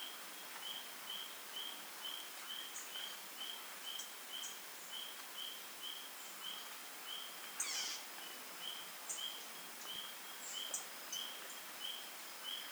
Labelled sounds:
Three-striped Warbler (Basileuterus tristriatus)